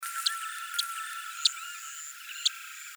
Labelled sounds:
Oriental Plover (Charadrius veredus)
- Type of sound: flight call
- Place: Ang Trapeang Thmaw, Cambodia
- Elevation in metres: 20
- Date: 2013-03-14 06:45
- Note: This track is heavily filtered for low frequency to remove the sound of local loud speakers in the nearby village [The correct English spelling for this site might be Ang Tropeang Thmor]